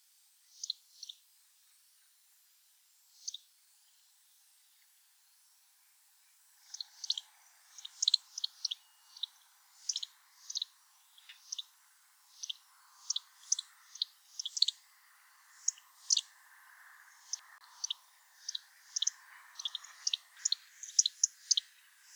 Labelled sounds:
Yellowhammer (Emberiza citrinella)